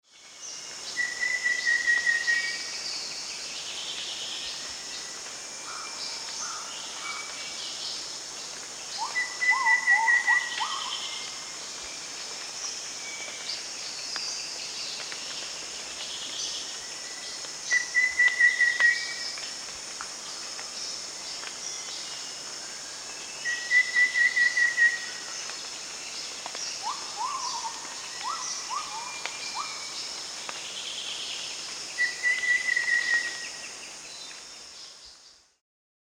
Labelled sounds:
Rufous-fronted Babbler (Cyanoderma rufifrons)
- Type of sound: song
- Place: Danum Valley, Sabah, Borneo, Malaysia
- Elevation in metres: 240